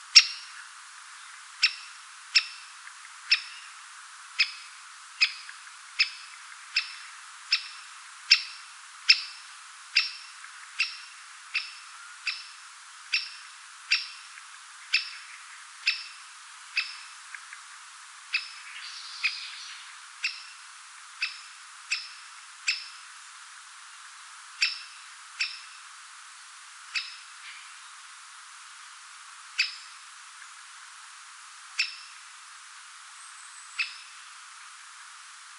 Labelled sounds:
Great Spotted Woodpecker (Dendrocopos major)
- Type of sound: call